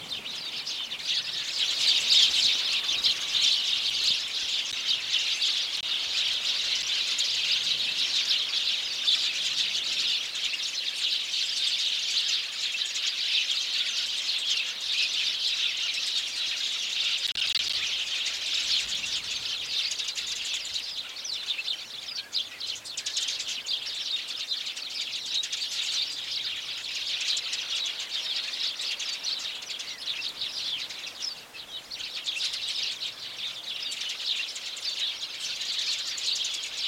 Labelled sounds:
Eurasian Tree Sparrow (Passer montanus)
- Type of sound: call
- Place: Arrondissement de Mulhouse (near Liebenswiller), Haut-Rhin, Grand Est, France
- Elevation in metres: 380
- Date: 2022-09-10 13:35
- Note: large flock in a tree